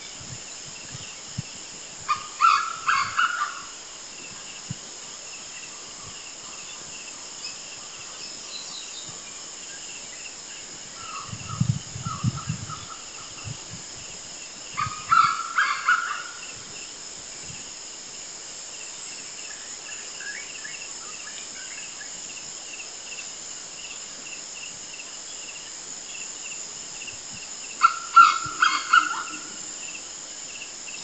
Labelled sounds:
Grey Junglefowl (Gallus sonneratii)
- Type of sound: call
- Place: Parambikulam Tiger Reserve, Palakkad, Kerala, India
- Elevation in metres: 500
- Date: 2016-10-09 06:05